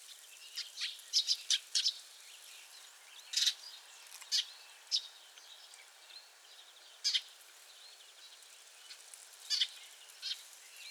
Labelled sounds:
Eurasian Tree Sparrow (Passer montanus)
- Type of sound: alarm call, call, flight call
- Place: Włodawa, włodawski, lubelskie, Poland
- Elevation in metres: 170
- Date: 2019-03-19 09:00